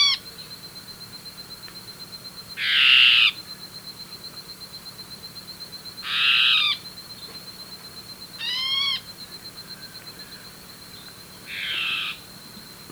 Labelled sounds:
Slaty-backed Nightingale-Thrush (Catharus fuscater)